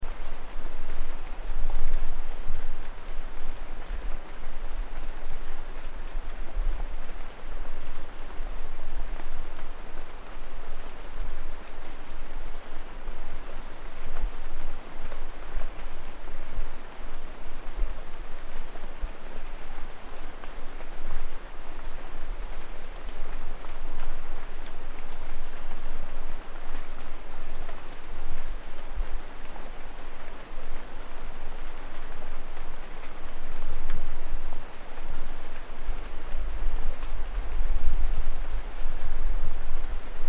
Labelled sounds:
Indigo Flowerpiercer (Diglossa indigotica)
- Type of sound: song
- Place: Mashpi Reserve turnoff, 9km past La Delicia, Pichincha, Ecuador
- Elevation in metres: 1320
- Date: 2009-07-12 02:30